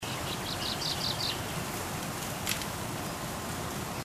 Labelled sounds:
Arctic Warbler (Phylloscopus borealis)
- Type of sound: song
- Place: Shanshang District, Tainan City, Taiwan
- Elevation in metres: 60
- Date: 2014-04-01 10:01